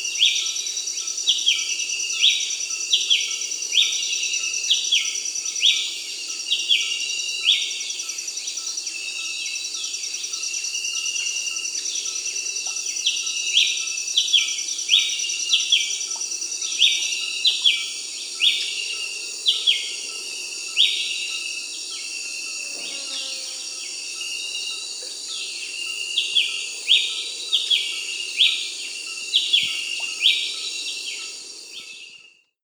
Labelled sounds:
Masked Crimson Tanager (Ramphocelus nigrogularis)
- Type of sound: song